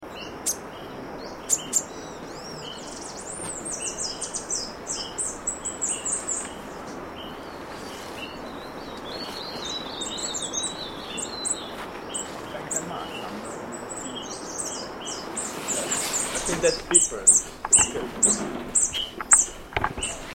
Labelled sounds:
Luzon Sunbird (Aethopyga jefferyi)
- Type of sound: song
- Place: Mount Polis, Luzon, Philippines
- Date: 2009-04-23 10:00